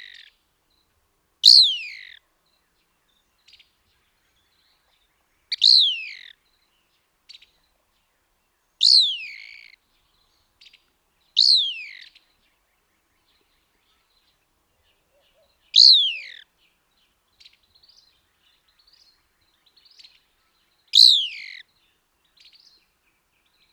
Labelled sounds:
Couch's Kingbird (Tyrannus couchii)
- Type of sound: call